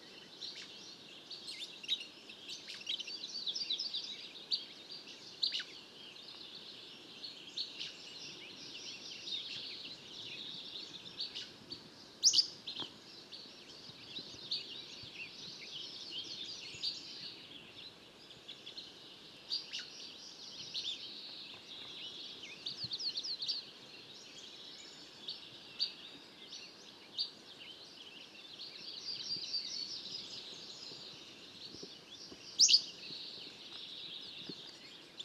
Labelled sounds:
Hammond's Flycatcher (Empidonax hammondii)
- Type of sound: call